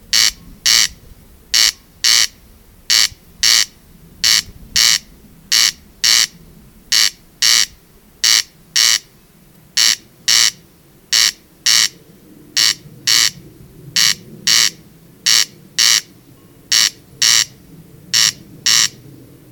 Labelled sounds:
Corn Crake (Crex crex)
- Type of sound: song